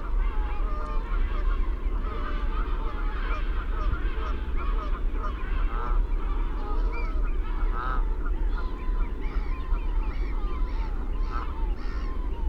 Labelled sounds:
Canada Goose (Branta canadensis)
- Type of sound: call